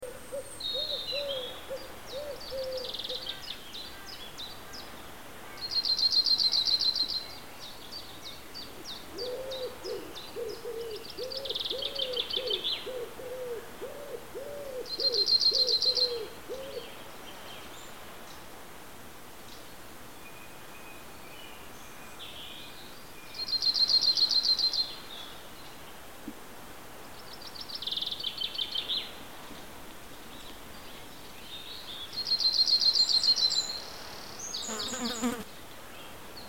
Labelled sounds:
Cirl Bunting (Emberiza cirlus)
- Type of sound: song
- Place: Strete, Devon, United Kingdom
- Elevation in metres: 50
- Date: 2015-04-06 08:30